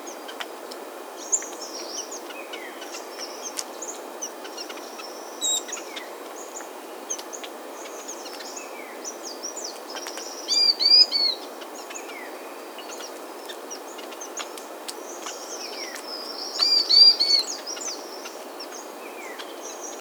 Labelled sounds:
Brown-throated Fulvetta (Fulvetta ludlowi)